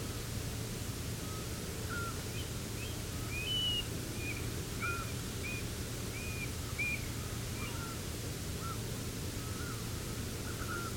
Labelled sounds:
Eurasian Stone-curlew (Burhinus oedicnemus)
- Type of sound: nocturnal flight call
- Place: Hyères, Var, Provence-Alpes-Côte d'Azur, France
- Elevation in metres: 0
- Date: 2020-04-10 03:45